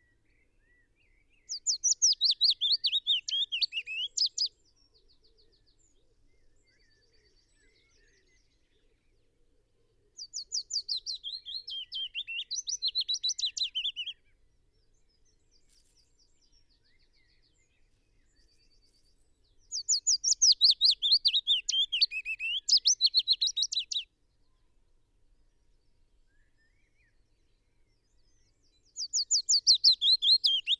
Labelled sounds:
Willow Warbler (Phylloscopus trochilus)
- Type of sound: song